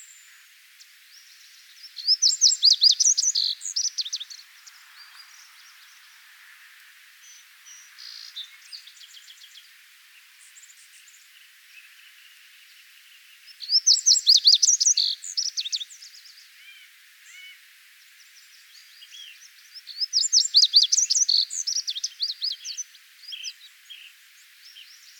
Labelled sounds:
Lazuli Bunting (Passerina amoena)
- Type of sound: song